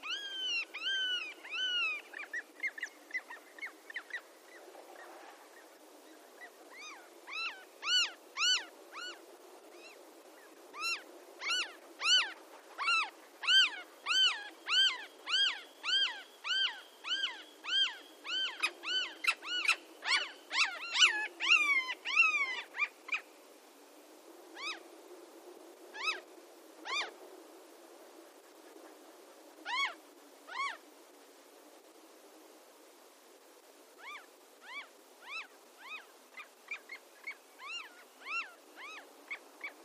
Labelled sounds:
Long-tailed Jaeger (Stercorarius longicaudus)
- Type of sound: call